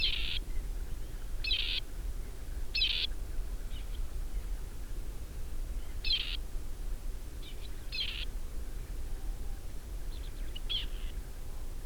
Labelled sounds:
Grey Partridge (Perdix perdix)
- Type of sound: call
- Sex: male
- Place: Ryedale District (near Helperthorpe), North Yorkshire, England, United Kingdom
- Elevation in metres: 80
- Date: 2012-01-29 07:01
- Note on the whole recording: Grey partridge calling ... not filtered ... parabolic reflector